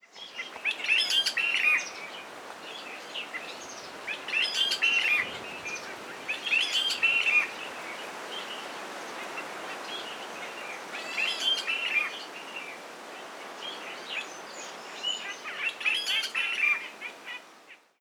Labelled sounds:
Reunion Bulbul (Hypsipetes borbonicus)
- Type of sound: song
- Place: Bébour, Saint-Benoît, France
- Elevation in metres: 1300
- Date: 2017-10-09 13:20
- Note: Same bird as XC473270 and XC473272. High-pass filtered (750Hz, 6dB)